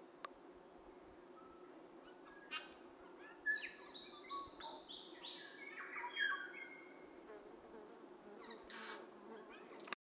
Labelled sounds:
New Zealand Bellbird (Anthornis melanura)
- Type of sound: duet